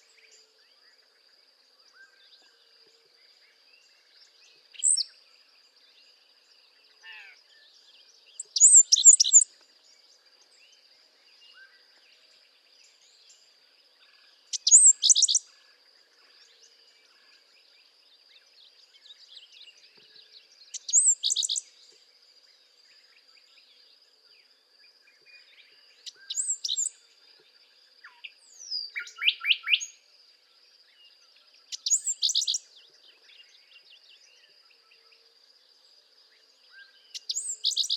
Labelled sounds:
Five-striped Sparrow (Amphispizopsis quinquestriata)
- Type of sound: song